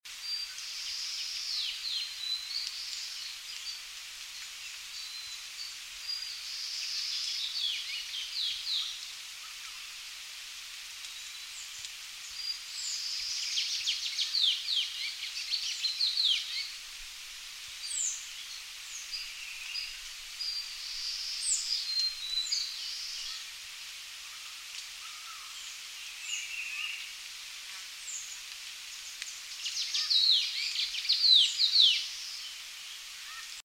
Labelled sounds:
Azure-shouldered Tanager (Thraupis cyanoptera)
- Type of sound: song
- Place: Ribeirão Quati, Parque Nacional da Serra do Itajaí, Indaial, Santa Catarina, Brazil
- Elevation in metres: 600
- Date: 2009-09-23